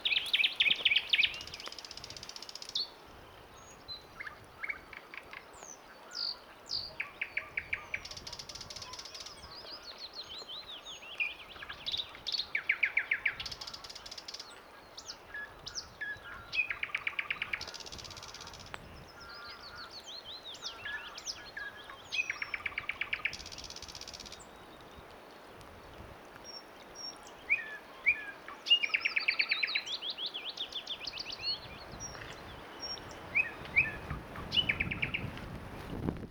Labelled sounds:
Thrush Nightingale (Luscinia luscinia)
- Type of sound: song
- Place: Gmina Urszulin (near Zastawie), Włodawa County, Lublin Voivodeship, Poland
- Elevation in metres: 170
- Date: 2021-05-10 06:00